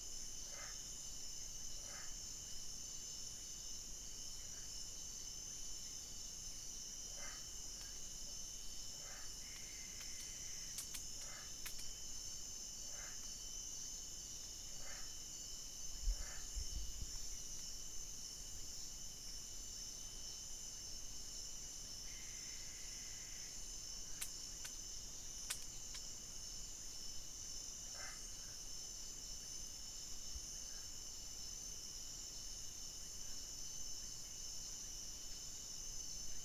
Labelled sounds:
American Barn Owl (Tyto furcata)
- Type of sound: call
- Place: La Candelaria, vereda El Guira (Tauramena, Casanare), Colombia
- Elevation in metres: 190
- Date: 2015-05-04 01:39